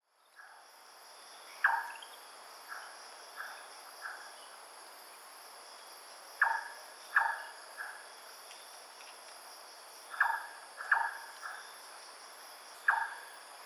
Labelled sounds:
Large-tailed Nightjar (Caprimulgus macrurus)
- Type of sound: song
- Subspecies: bimaculatus
- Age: adult
- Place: BirdLife International (Asia) Office, Singapore
- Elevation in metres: 10
- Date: 2022-03-09 08:30